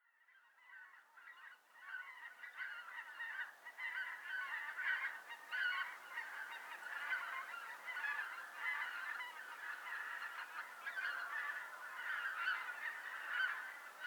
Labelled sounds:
Greater White-fronted Goose (Anser albifrons)
- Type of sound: flight call, nocturnal flight call
- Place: Ida Gerhard, Netherlands
- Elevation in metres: 10
- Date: 2021-03-23 03:16